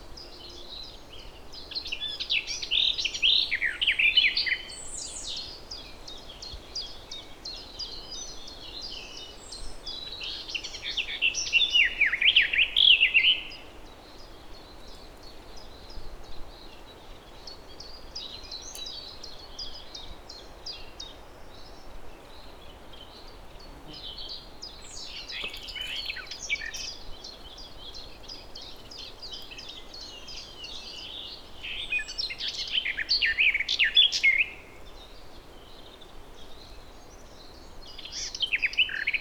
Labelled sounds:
Garden Warbler (Sylvia borin)
- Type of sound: song